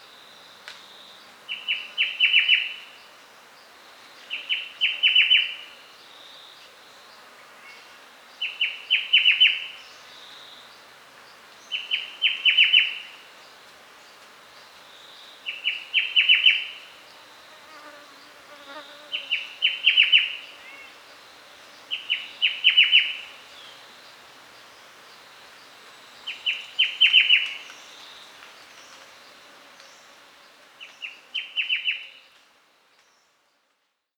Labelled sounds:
Blyth's Shrike-babbler (Pteruthius aeralatus)
- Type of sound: song